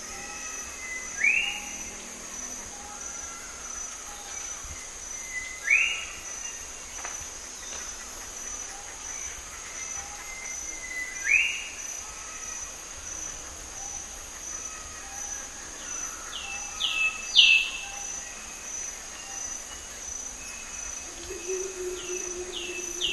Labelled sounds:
Drab Whistler (Pachycephala griseonota)
- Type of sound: song